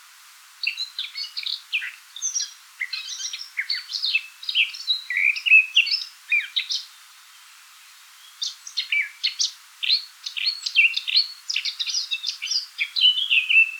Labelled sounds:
Eurasian Blackcap (Sylvia atricapilla)
- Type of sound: song, subsong
- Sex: male
- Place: Magliano in Toscana, Provincia di Grosseto, Toscana, Italy
- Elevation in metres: 130
- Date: 2003-04-06 13:00